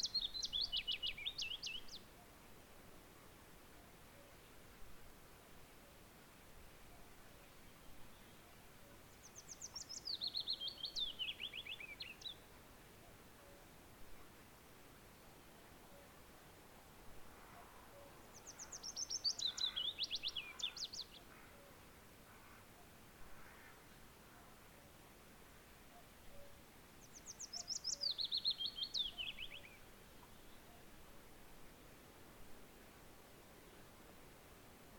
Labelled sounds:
Willow Warbler (Phylloscopus trochilus)
- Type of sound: song